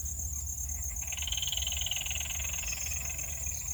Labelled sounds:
Grey-breasted Crake (Laterallus exilis)
- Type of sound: call
- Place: APA Guapimirim, Rio de Janeiro, Brazil
- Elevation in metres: 0
- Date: 2019-05-10 11:00